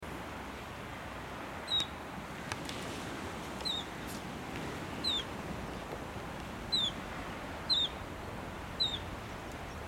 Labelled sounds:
Common Chiffchaff (Phylloscopus collybita)
- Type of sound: call
- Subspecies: brevirostris
- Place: Kemer, Antalya, Turkey
- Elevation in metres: 0
- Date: 2019-03-06 12:00